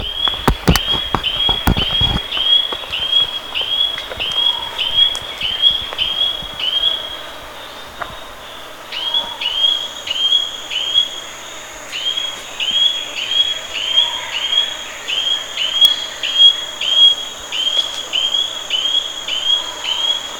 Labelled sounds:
Olive-green Camaroptera (Camaroptera chloronota)
- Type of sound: song
- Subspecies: toroensis
- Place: Kakamega Forest, Kenya
- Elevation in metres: 1570
- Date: 2000-07-16